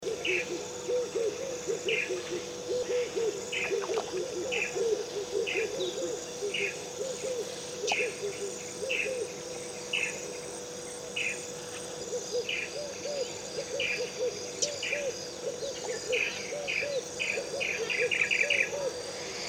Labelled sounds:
Little Rush Warbler (Bradypterus baboecala)
- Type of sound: call
- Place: Zvimba, Mashonaland West Province, Zimbabwe
- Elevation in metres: 1200
- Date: 2018-06-02 10:30